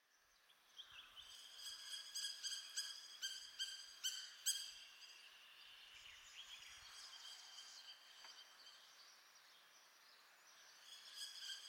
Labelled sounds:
Spur-winged Lapwing (Vanellus spinosus)
- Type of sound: alarm call
- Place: Almadies, Ngor, Dakar, Senegal
- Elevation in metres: 10
- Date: 2015-05-09 07:00